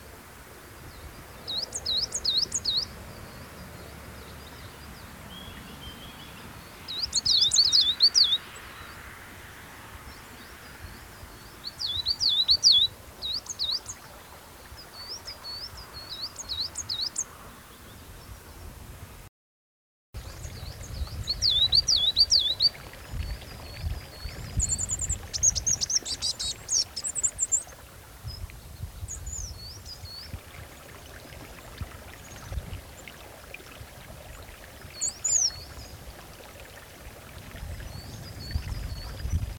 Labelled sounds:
Coal Tit (Periparus ater)